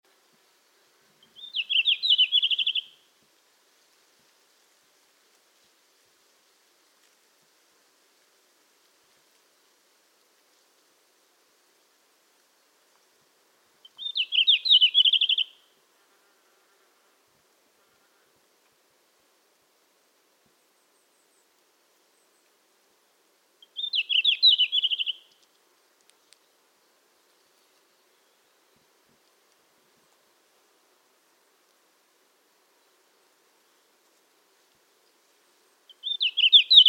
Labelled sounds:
Red-flanked Bluetail (Tarsiger cyanurus)
- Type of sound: song
- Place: Flatanger kommune, Trøndelag, Norway
- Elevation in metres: 200
- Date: 2020-07-02 12:05